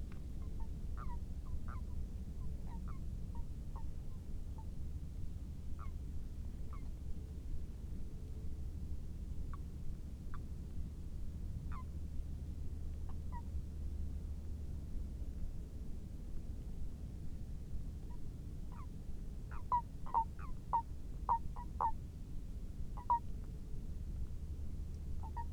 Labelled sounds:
Common Toad (Bufo bufo)
- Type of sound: advertisement call